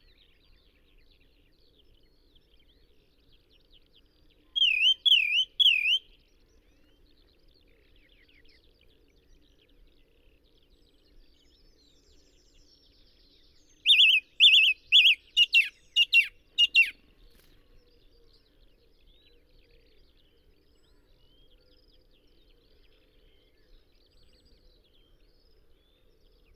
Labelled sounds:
Song Thrush (Turdus philomelos)
- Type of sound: song